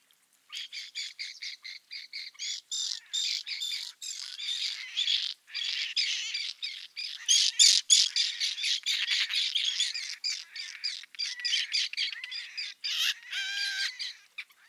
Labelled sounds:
Common Tern (Sterna hirundo)
- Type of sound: begging call